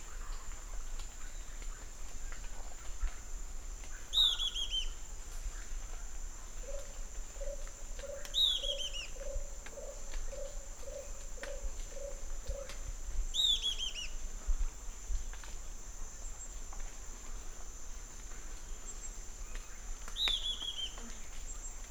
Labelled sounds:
Euler's Flycatcher (Lathrotriccus euleri)
- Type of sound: song